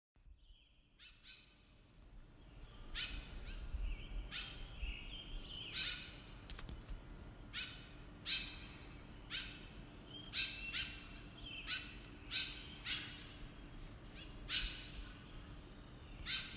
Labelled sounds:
Austral Thrush (Turdus falcklandii)
- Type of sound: alarm call, duet
- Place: Viña del Mar, Valparaiso, Región de Valparaíso, Chile
- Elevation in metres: 30
- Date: 2020-11-12 03:00